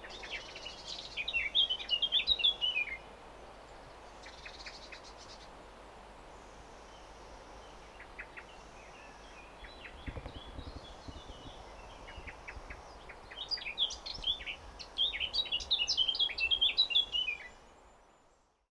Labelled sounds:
Eurasian Blackcap (Sylvia atricapilla)
- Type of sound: song